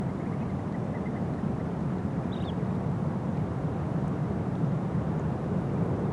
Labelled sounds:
Curlew Sandpiper (Calidris ferruginea)
- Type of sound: nocturnal flight call
- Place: Derrynafinnia, County Cork, Ireland
- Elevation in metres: 0
- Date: 2022-10-19 04:30